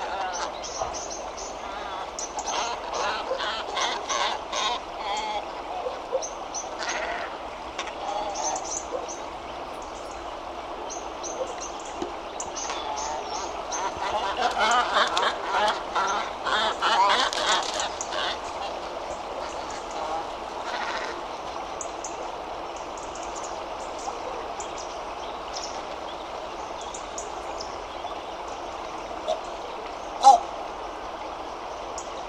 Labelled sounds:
Great Cormorant (Phalacrocorax carbo)